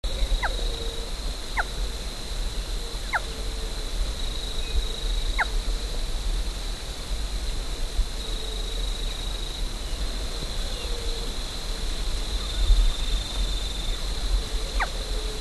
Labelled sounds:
Ash-throated Crake (Mustelirallus albicollis)
- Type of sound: call
- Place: Aguará Ñu, Canindeyú, Paraguay
- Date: 1997-10-08